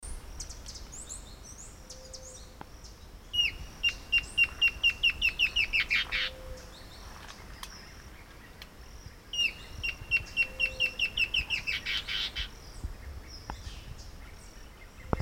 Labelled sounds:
Manicore Warbling Antbird (Hypocnemis rondoni)
- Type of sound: song
- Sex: male
- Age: adult
- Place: Humaitá, Amazonas, Brazil
- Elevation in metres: 90
- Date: 2022-05-20 08:30